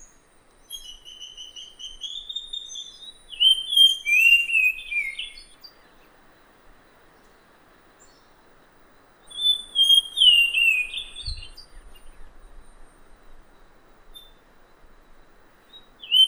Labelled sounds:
Blue-black Grosbeak (Cyanoloxia cyanoides)
- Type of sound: song